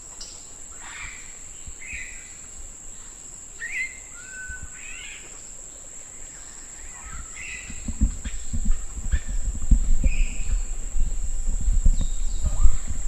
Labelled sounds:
Principe Starling (Lamprotornis ornatus)
- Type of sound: song